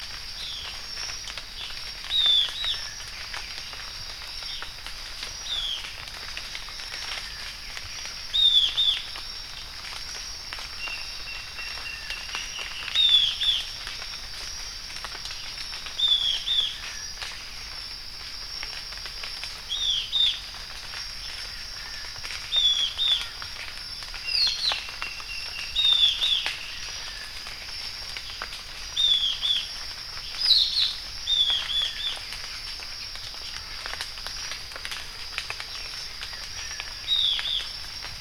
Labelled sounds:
Euler's Flycatcher (Lathrotriccus euleri)